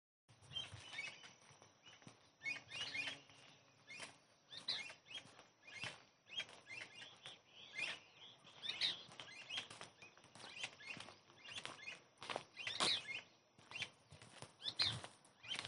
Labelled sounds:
Colombian Chachalaca (Ortalis columbiana)
- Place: Santander de Quilichao, Cauca, Colombia
- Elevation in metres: 1100
- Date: 2022-01-10 06:30